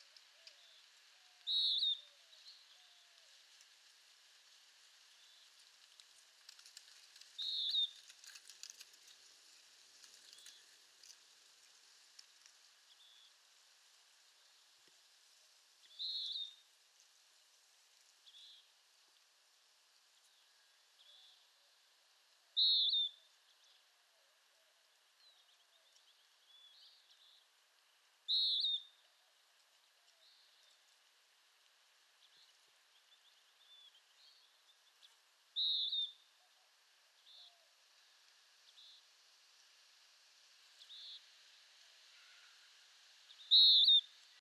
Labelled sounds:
Western Wood Pewee (Contopus sordidulus)
- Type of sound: call